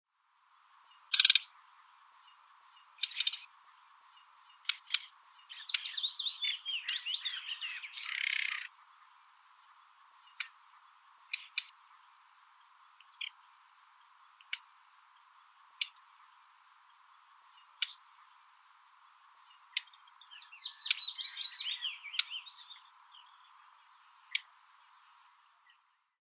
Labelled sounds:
Marsh Warbler (Acrocephalus palustris)
- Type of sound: alarm call, call
- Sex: female, male
- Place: Buytenpark west, Zoetermeer, ZH, Netherlands
- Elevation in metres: 2
- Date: 2013-06-25 05:50